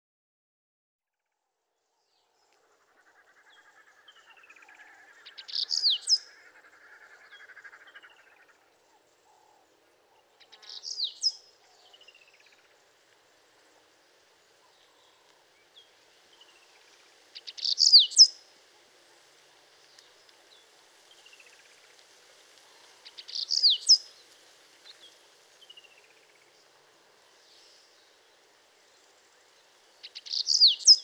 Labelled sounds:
Cinnamon-breasted Bunting (Emberiza tahapisi)
- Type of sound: song
- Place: Polokwane Local Municipality, Central, Limpopo, South Africa
- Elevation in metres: 1500
- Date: 2006-02-21 08:00